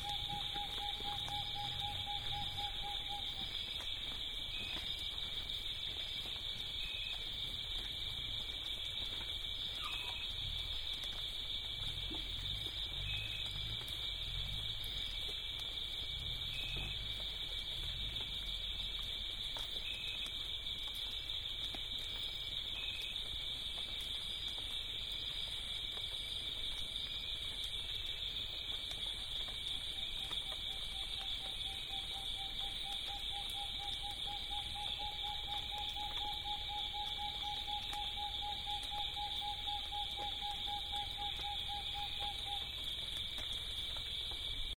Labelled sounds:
Rufescent Screech Owl (Megascops ingens)
- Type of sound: song